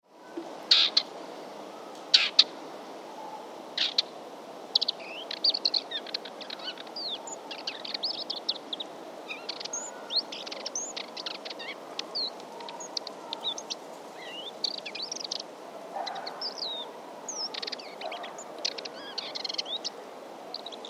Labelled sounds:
Dartford Warbler (Curruca undata)
- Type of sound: call, subsong
- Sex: male
- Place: A Selva Negra, Santiago de Compostela, A Coruña, Galicia, Spain
- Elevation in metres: 340
- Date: 2022-02-05 17:00
- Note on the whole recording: Calls and long song at low volume of a male perched into the gorse. Probably a subsong. HPF 300 Hz. Wildtronics pro mini parabolic stereo + Sony PCM 10